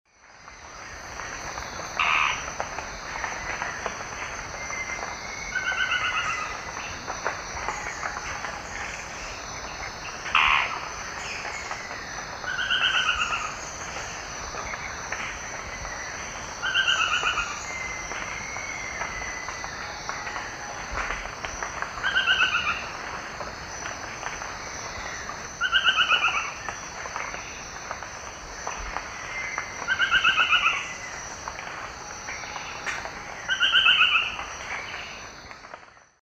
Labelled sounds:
Buff-throated Foliage-gleaner (Automolus ochrolaemus)
- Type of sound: call, song
- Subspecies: turdinus
- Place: Sucumbíos: 'La Selva Jungle Lodge', n bank Río Napo, Ecuador
- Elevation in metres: 220